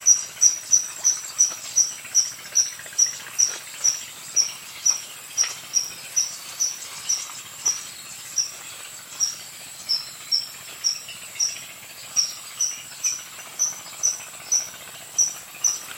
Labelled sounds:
Cerulean Kingfisher (Alcedo coerulescens)
- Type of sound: call
- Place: Legonkulon, Subang, Jawa Barat, Indonesia
- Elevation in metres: 10
- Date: 2014-09-25 08:30